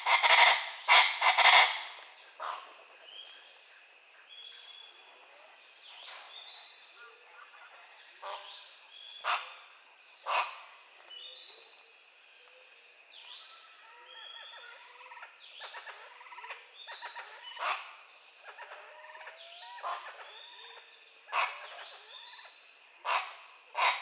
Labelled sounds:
Colombian Chachalaca (Ortalis columbiana)
- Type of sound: song